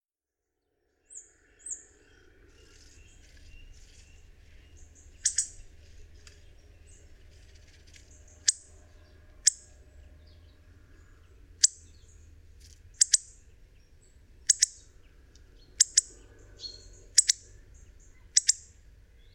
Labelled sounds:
Hawfinch (Coccothraustes coccothraustes)
- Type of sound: call
- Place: Estany d'Ivars-Vilasana, El Pla d'Urgell, Catalunya, Spain
- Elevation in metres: 240
- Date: 2020-01-18 10:44